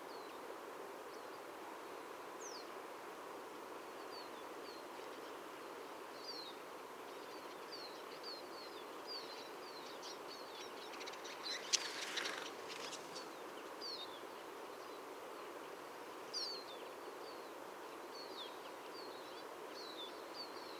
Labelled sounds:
Eurasian Siskin (Spinus spinus)